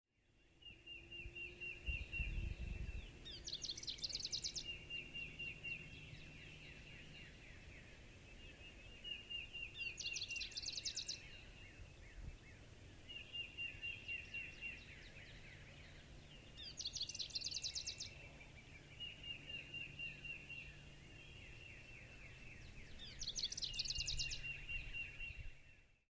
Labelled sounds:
Rufous-crowned Sparrow (Aimophila ruficeps)
- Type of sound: song
- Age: adult
- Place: Austin, Travis County, Texas, United States
- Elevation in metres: 160
- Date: 2020-03-21 07:50